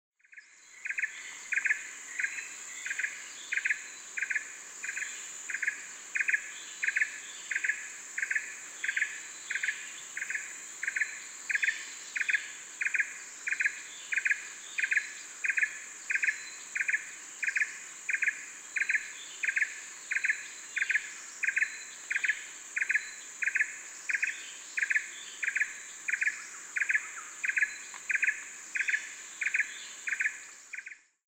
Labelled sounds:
Blue-eared Barbet (Psilopogon duvaucelii)